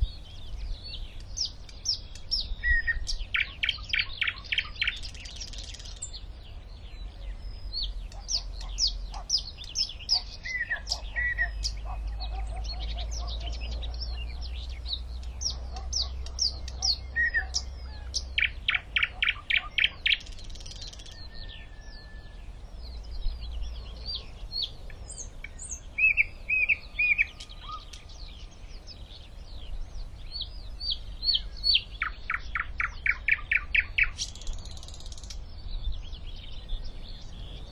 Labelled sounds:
Thrush Nightingale (Luscinia luscinia)
- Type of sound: song